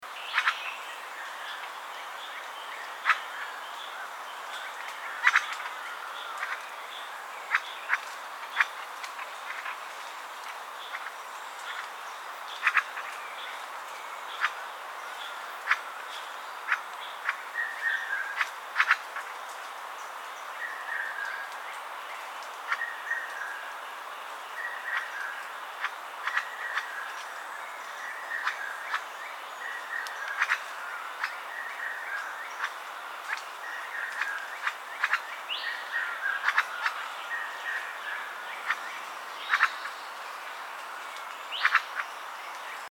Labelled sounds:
Terrestrial Brownbul (Phyllastrephus terrestris)
- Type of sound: call
- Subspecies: terrestris
- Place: Rugbos picnic site, Kou-Kamma, Western District, Eastern Cape, South Africa
- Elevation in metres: 240
- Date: 2019-11-15 08:26